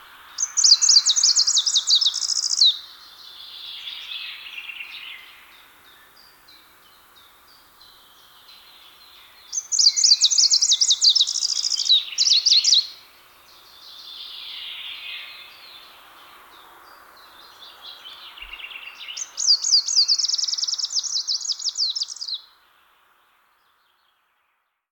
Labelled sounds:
Greenish Warbler (Phylloscopus trochiloides)
- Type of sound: song